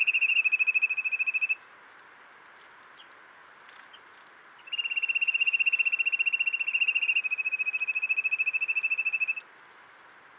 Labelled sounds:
Corsican Nuthatch (Sitta whiteheadi)